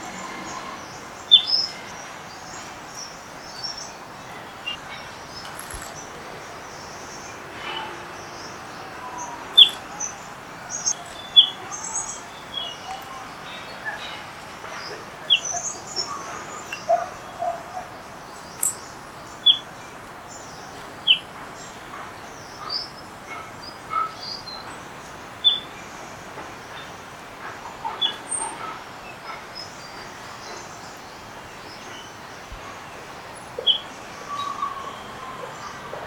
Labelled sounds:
Bianchi's Warbler (Phylloscopus valentini)
- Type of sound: call
- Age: adult
- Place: Department of Public Relations, Bangkok, Thailand
- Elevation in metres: 10
- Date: 2019-11-10 08:00
- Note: A first time record of this bird in Bangkok